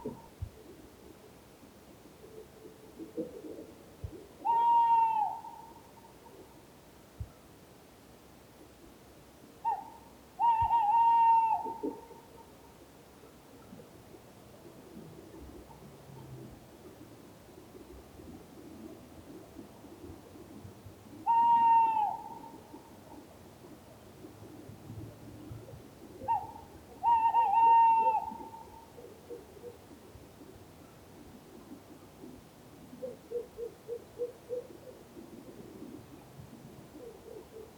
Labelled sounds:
Tawny Owl (Strix aluco)
- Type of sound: song